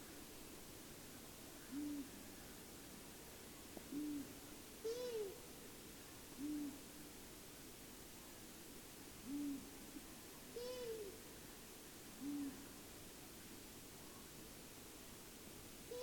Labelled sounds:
Long-eared Owl (Asio otus)